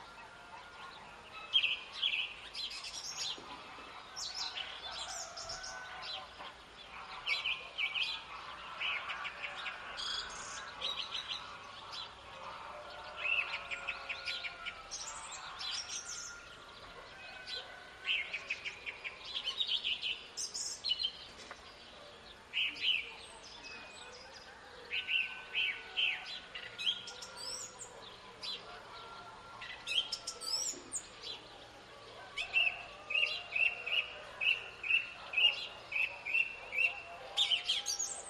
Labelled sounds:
Song Thrush (Turdus philomelos)
- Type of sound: song